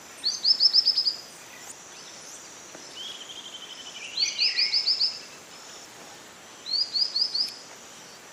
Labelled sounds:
White-lored Tyrannulet (Ornithion inerme)
- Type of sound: song
- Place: Ponte dos incapazes, Porto Velho, Rondônia, Brazil
- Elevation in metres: 90
- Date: 2023-08-05 8:57